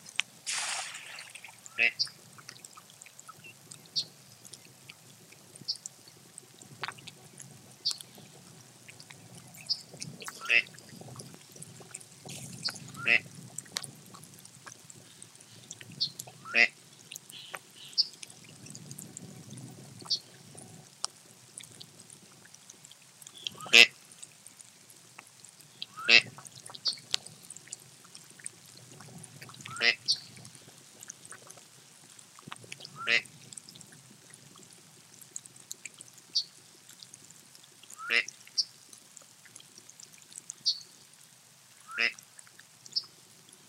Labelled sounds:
Gadwall (Mareca strepera)
- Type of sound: call